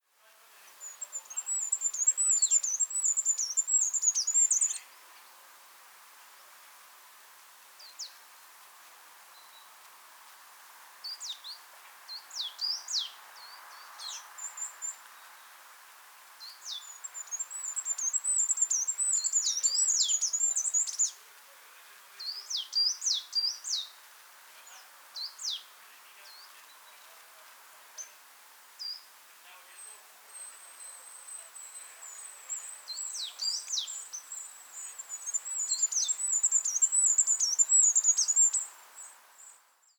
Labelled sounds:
Goldcrest (Regulus regulus)
- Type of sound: song
- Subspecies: regulus
- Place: Puerto de Navacerrada, Segovia, Castilla y León, Spain
- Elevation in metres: 1900
- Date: 2017-07-13 14:25